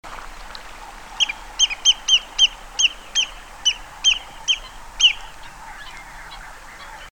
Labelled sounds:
Marsh Sandpiper (Tringa stagnatilis)
- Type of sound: alarm call, flight call
- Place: Monte Christo, Joe's place, Namibia
- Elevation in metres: 1400
- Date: 2013-11-02 06:33
- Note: First call while still on the ground, subsequent calls as it flies off